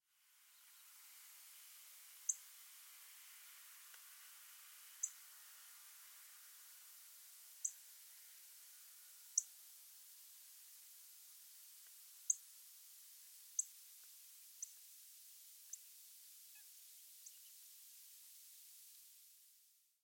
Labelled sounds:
Little Bunting (Emberiza pusilla)
- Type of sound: call
- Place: near Tang hai, Hebei, China
- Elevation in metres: 0
- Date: 2013-04-19 14:00
- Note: 'tic' call of bird in tree then flying off